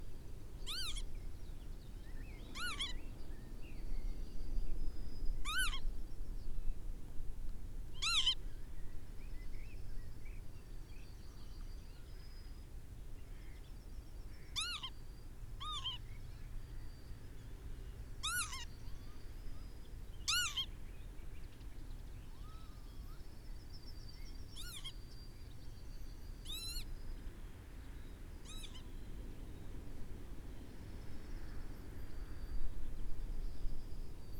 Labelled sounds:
Northern Lapwing (Vanellus vanellus)
- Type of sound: call
- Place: Ryedale District (near Helperthorpe), North Yorkshire, England, United Kingdom
- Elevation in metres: 80
- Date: 2013-05-20 05:41